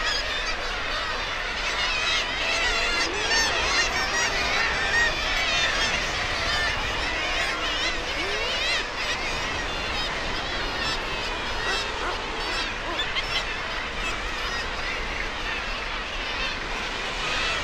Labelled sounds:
Black-legged Kittiwake (Rissa tridactyla)